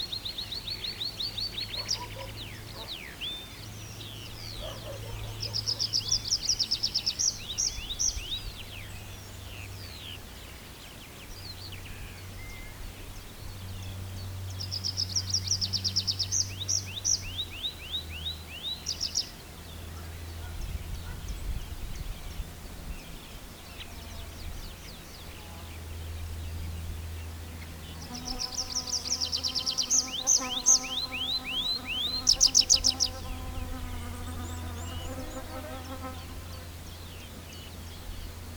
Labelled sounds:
Tree Pipit (Anthus trivialis)
- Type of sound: song